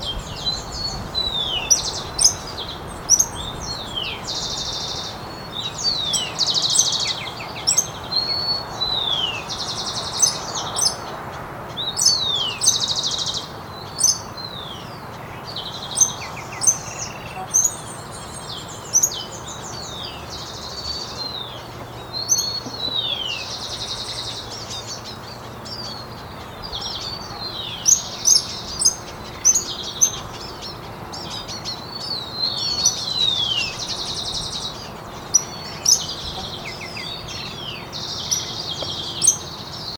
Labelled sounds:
Cattle Tyrant (Machetornis rixosa)
- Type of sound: song